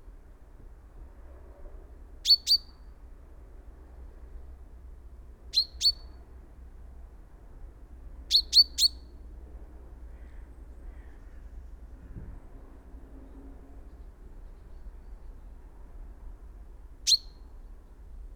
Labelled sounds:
Common Chaffinch (Fringilla coelebs)